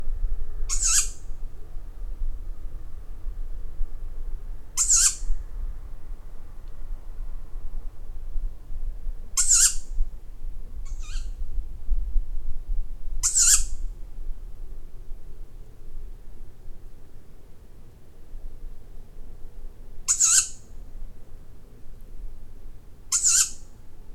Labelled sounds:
Tawny Owl (Strix aluco)
- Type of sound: begging call
- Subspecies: sylvatica
- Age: juvenile
- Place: Ryedale District (near Helperthorpe), North Yorkshire, England, United Kingdom
- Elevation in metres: 80
- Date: 2012-08-04 23:05
- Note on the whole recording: Two Tawny owl fledglings ... parabolic reflector ... not filtered